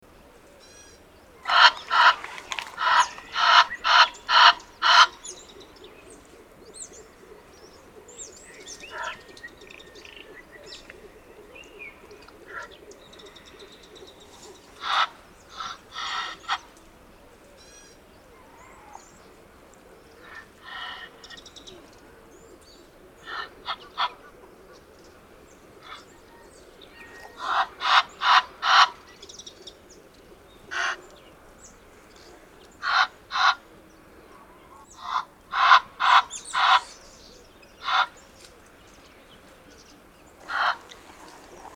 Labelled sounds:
Egyptian Goose (Alopochen aegyptiaca)
- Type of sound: call
- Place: Simbo Resort, Lake Langano, Ethiopia
- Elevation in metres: 1600
- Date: 2014-12-28 17:20
- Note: calls from one of a pair of birds perched on a large boulder located prominently at the top of a steep slope below a large cliff, given as I approached the pair